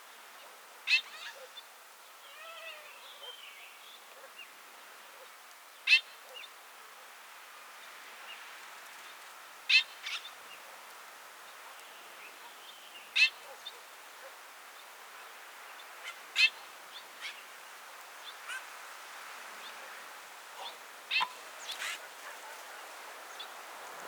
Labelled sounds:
Trumpeter Finch (Bucanetes githagineus)